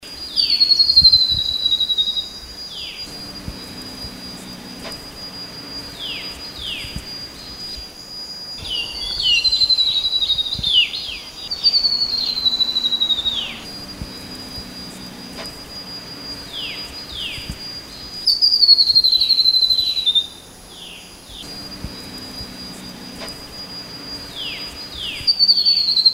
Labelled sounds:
Grey-throated Babbler (Stachyris nigriceps)
- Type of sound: song
- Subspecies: borneensis
- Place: Rafflesia Information Centre, Crocker Range, Sabah, Borneo, Malaysia
- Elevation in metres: 1300
- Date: 2009-08-13
- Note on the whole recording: Several in with a group of Temminck's Babblers, tried to filter them out and the passing trucks. Several cuts pasted together